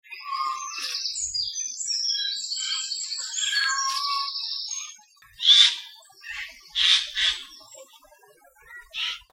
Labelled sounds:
Eurasian Jay (Garrulus glandarius)
- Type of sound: call
- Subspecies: rufitergum
- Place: Wanstead Park, Greater London, United Kingdom
- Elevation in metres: 15
- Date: 2009-04-10 09:00
- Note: Beautiful calls at the beginning all I could capture, went on for some time, at least 8 birds in a party